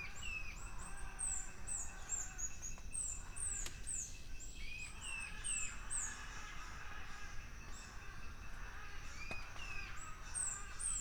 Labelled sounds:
Reddish Hermit (Phaethornis ruber)
- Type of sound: song